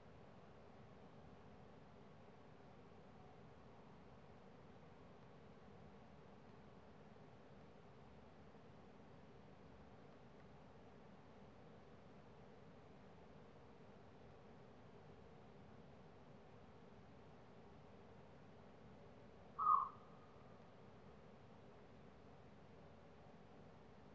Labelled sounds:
Eurasian Bittern (Botaurus stellaris)
- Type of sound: flight call